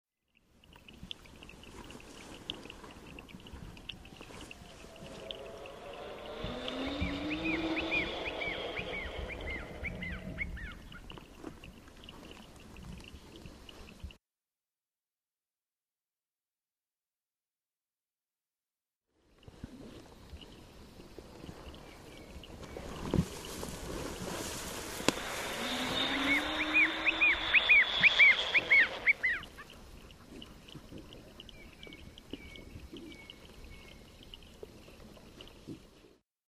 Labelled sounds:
Jameson's Snipe (Gallinago jamesoni)
- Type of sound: display
- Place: Bosque protector Pagaibamba, Chotas, Cajamarca, Peru
- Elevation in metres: 3000
- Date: 2008-08-16 18:48
- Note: two performances. time in between (~30 s) shortened. excessive observer enthusiasm. still some handling noise. Recorded on a CORBIDI expedition